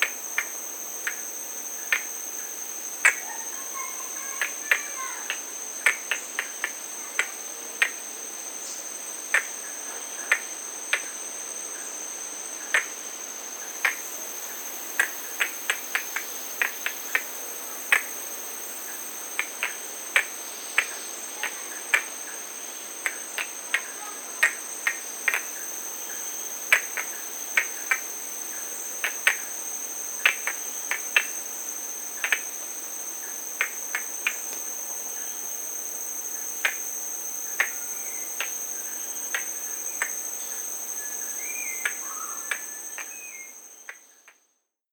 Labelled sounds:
Spot-crowned Barbet (Capito maculicoronatus)
- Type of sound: call